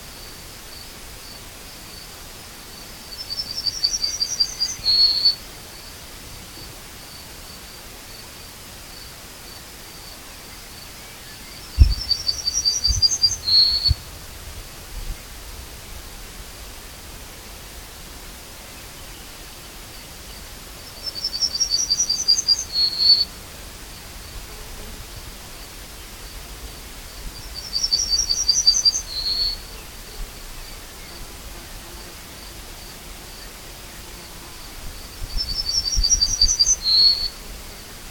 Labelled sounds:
Yellowhammer (Emberiza citrinella)
- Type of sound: song